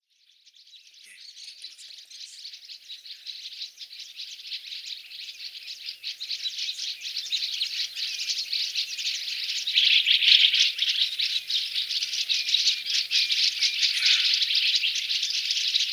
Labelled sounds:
Common Bulbul (Pycnonotus barbatus)
- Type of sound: alarm call, call
- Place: Sefoo-forest, Gambia
- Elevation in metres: 10
- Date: 2020-02-10 09:30